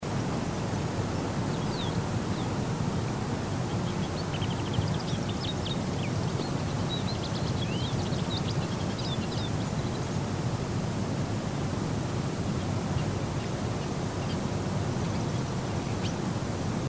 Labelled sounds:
Black Siskin (Spinus atratus)
- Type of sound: song
- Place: Lima: near Pueblo Quichas north of Oyón, Peru
- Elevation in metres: 3980
- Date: 1987-02-25